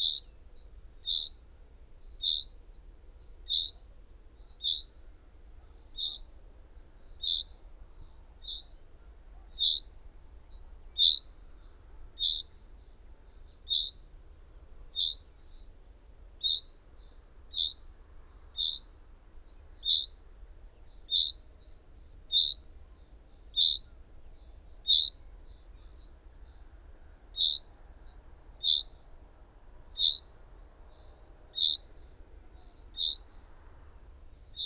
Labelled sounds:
Common Chaffinch (Fringilla coelebs)
- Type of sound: call